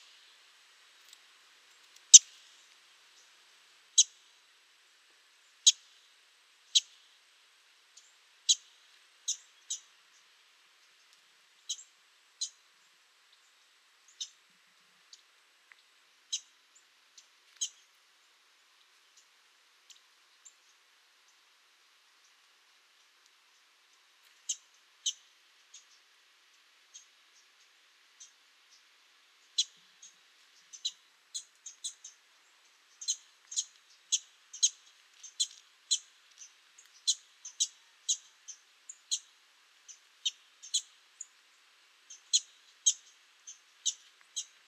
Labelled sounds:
Wilson's Warbler (Cardellina pusilla)
- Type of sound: call